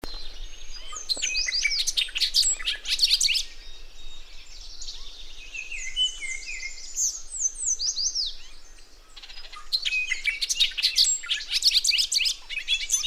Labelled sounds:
Bobolink (Dolichonyx oryzivorus)
- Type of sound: song
- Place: 3 km south of Fishing Lake, SK, Canada
- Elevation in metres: 3
- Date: 2013-05-28 05:34